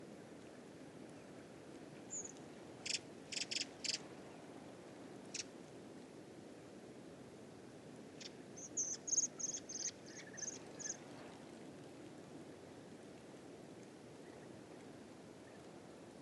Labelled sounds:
Redwing (Turdus iliacus)
- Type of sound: aberrant, alarm call, nocturnal flight call
- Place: Barleycove, County Cork, Ireland
- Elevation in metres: 0
- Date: 2022-12-14 03:00